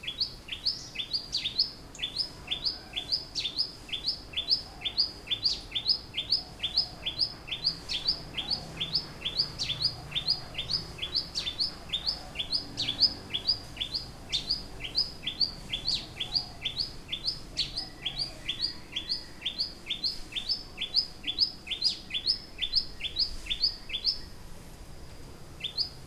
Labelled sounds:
Common Tailorbird (Orthotomus sutorius)
- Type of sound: song